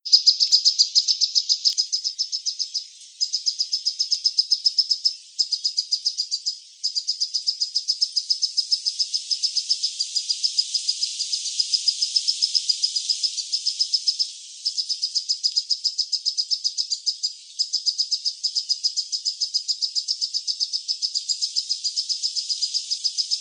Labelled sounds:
Pemba Sunbird (Cinnyris pembae)
- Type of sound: alarm call
- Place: Maziwa Ngombe_eastern_Pemba_island, Tanzania
- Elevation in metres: 11
- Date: 2022-01-11
- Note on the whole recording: Phone recorded, was sent to me and then cleaned and volume increased